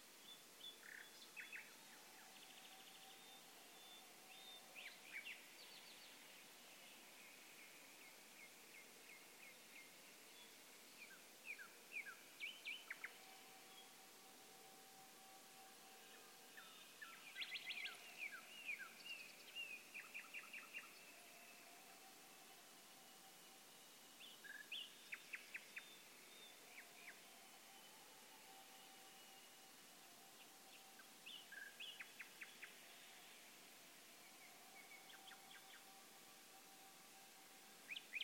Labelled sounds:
Common Nightingale (Luscinia megarhynchos)
- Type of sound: song